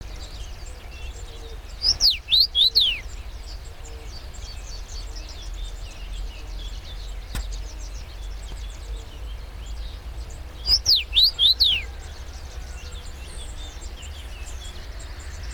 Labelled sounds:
Common Rosefinch (Carpodacus erythrinus)
- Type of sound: song
- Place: Chudenín, Klatovy, Plzeňský kraj, Czech Republic
- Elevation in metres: 460
- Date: 2018-06-21 06:00